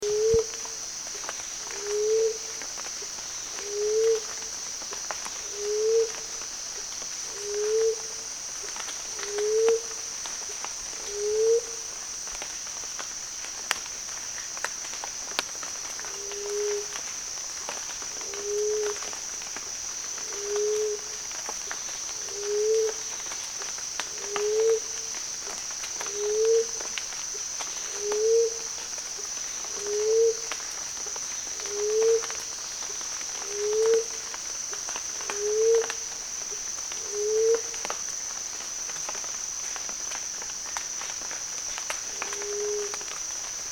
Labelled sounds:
Common Emerald Dove (Chalcophaps indica)
- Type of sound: song
- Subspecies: indica
- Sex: male
- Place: Pahang; Deerland, Malaysia
- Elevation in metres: 40
- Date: 2009-11-14 08:40